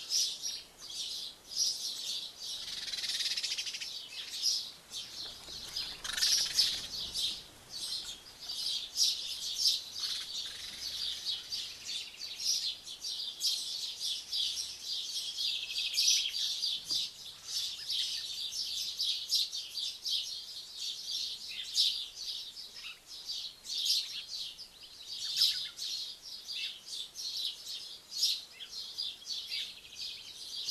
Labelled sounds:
House Sparrow (Passer domesticus)